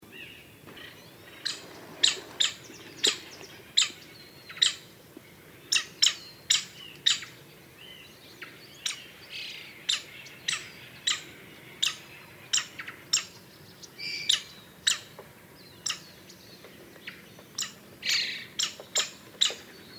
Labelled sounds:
Lewis's Woodpecker (Melanerpes lewis)
- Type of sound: call
- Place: Deer Creek Hills, Sacramento County, California, United States
- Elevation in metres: 60
- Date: 2015-02-17 11:53
- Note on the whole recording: At least two different call types (clucks and some churrs) from a Lewis's Woodpecker